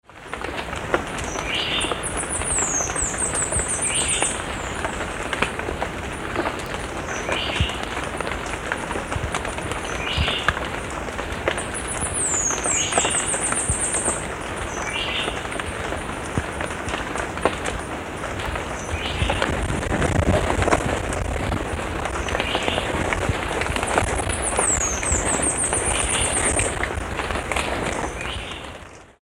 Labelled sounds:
Montane Woodcreeper (Lepidocolaptes lacrymiger)
- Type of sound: song
- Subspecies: aequatorialis
- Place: Carchi: El Corazón, Reserva Cerro Golondrinas, Ecuador
- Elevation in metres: 2200
- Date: 1996-05-28 06:12